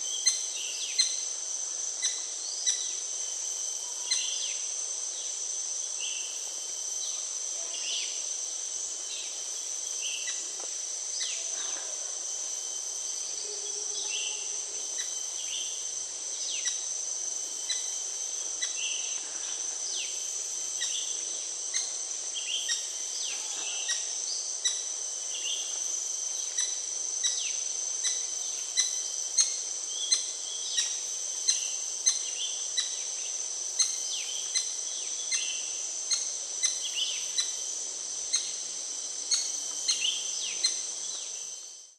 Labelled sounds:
Maroon Woodpecker (Blythipicus rubiginosus)
- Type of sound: call